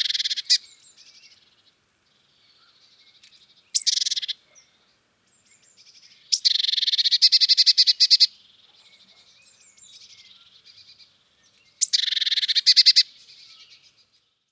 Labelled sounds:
Eurasian Blue Tit (Cyanistes caeruleus)
- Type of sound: call